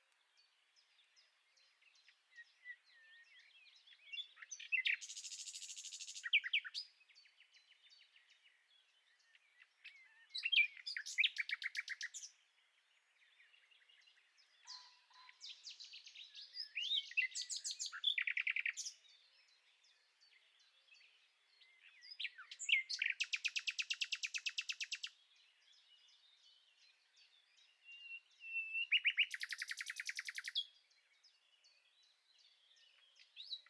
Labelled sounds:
Common Nightingale (Luscinia megarhynchos)
- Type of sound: song